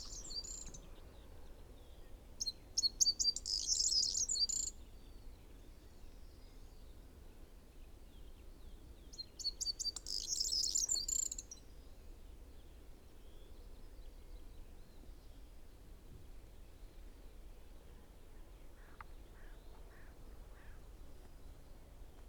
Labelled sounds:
Corn Bunting (Emberiza calandra)
- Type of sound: song
- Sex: male
- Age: adult
- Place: Ryedale District, (near Helperthorpe), North Yorkshire, England, United Kingdom
- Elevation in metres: 90
- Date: 2021-04-29 09:15